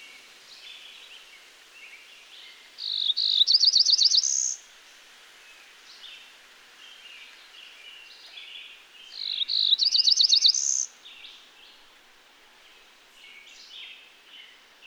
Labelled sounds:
Cerulean Warbler (Setophaga cerulea)
- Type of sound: song